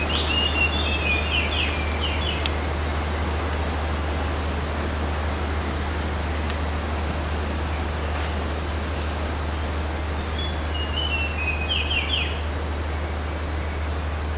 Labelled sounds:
Mountain Blackeye (Zosterops emiliae)
- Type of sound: song
- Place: Timpohan Gate Mt Kinabalu, Malaysia
- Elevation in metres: 1700
- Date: 2017-04-13 06:00